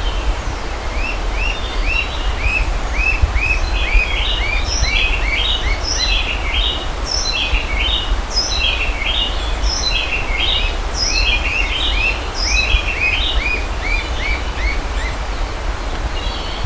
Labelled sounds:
Brown-billed Scythebill (Campylorhamphus pusillus)
- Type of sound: song